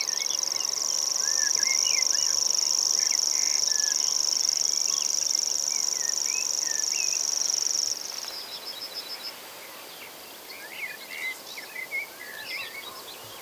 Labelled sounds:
Common Grasshopper Warbler (Locustella naevia)
- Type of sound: song